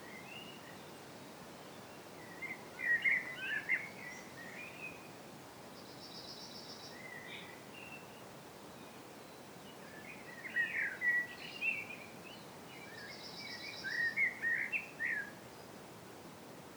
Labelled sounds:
Common Blackbird (Turdus merula)
- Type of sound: song